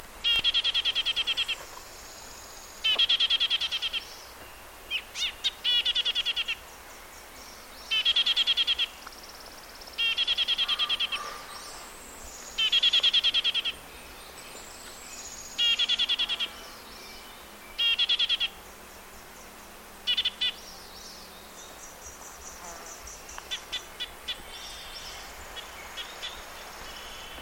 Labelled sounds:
Chinese White-browed Rosefinch (Carpodacus dubius)
- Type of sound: call
- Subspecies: deserticolor
- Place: Beishan National Forest Park, Haidong, Qinghai, China
- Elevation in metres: 3200
- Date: 2014-07-01 07:30